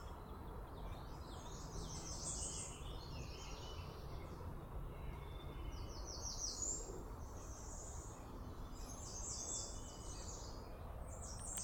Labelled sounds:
American Redstart (Setophaga ruticilla)
- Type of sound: song